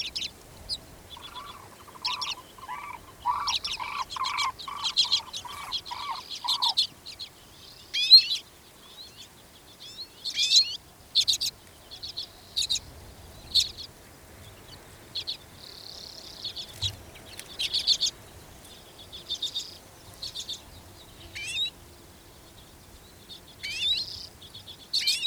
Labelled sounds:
Arctic Redpoll (Acanthis hornemanni)